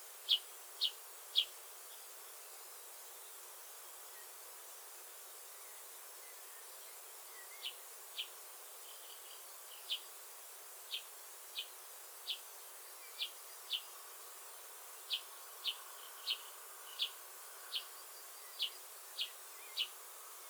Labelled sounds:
Eurasian Tree Sparrow (Passer montanus)